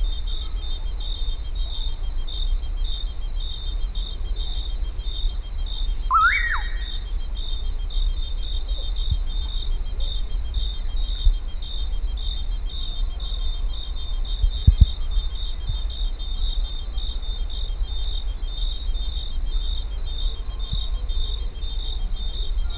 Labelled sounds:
Pauraque (Nyctidromus albicollis)
- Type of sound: song